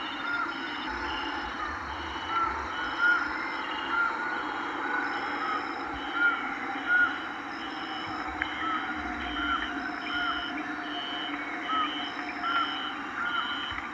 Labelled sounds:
Lined Forest Falcon (Micrastur gilvicollis)
- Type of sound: song